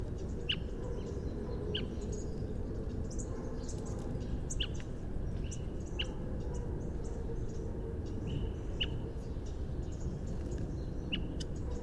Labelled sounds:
Grey Silky-flycatcher (Ptiliogonys cinereus)
- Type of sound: call
- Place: Mx, Distrito Federal, Lomas de Bezares, Calle Colina, Mexico
- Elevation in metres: 2400
- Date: 2016-09-25 08:00
- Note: WILDTRONICS MONO AMPLIFIED DR 05